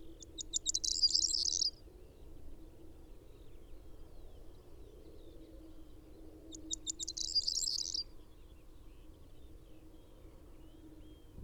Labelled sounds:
Corn Bunting (Emberiza calandra)
- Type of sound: song